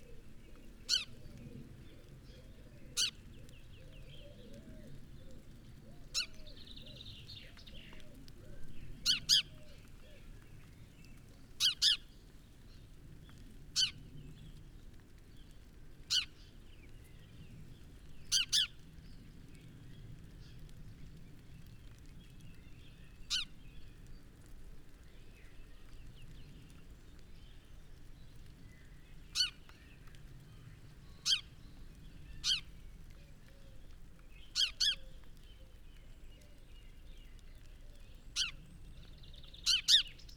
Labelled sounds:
Eurasian Tree Sparrow (Passer montanus)
- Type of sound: call